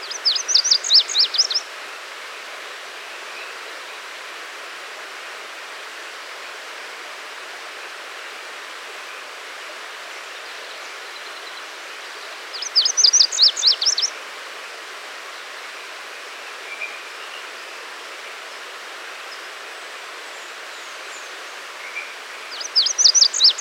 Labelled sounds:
Lazuli Bunting (Passerina amoena)
- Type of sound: song